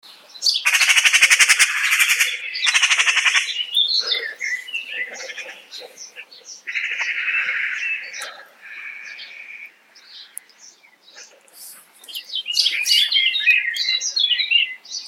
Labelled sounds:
Eurasian Magpie (Pica pica)
- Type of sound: call
- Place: Bobingen / Schwettinger -in Bayern, Germany
- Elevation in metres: 516
- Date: 2018-05-11